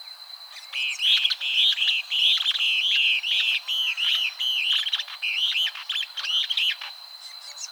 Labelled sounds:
Yellow-bellied Elaenia (Elaenia flavogaster)
- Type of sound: song
- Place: Valera (near Cocachimba), Provincia de Bongará, Amazonas, Peru
- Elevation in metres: 1800
- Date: 2023-10-27 07:00